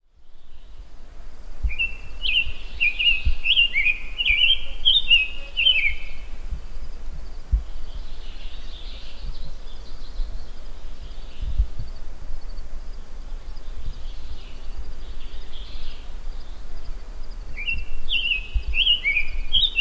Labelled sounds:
Summer Tanager (Piranga rubra)
- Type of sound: song
- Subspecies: cooperi
- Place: Montosa Canyon, Santa Rita Mtns, Santa Cruz County, Arizona, United States
- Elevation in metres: 1300
- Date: 2021-07-20 08:06